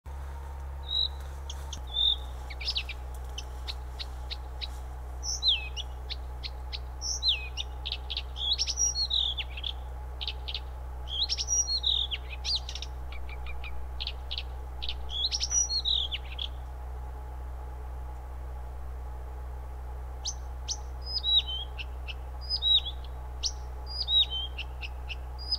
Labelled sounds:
Blyth's Reed Warbler (Acrocephalus dumetorum)
- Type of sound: imitation, song
- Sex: male
- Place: Vändra, Põhja-Pärnumaa Rural Municipality, Pärnu maakond, Estonia
- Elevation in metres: 40
- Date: 2022-06-20 01:00
- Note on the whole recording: Totally forgot to upload my 2022 BRW collection. Fixing it now The last BRW of 2022 :(. He is Deevo (named after a sound he made what sounds like "Daee-vo" Was near company warehouses inside a bush. There were lots of nettles. Cleaned audio from self made noise and sometimes shortened pauses. Used Tascam DR-05x to record this with barabol what has Videomic Me mic attached to my Tascam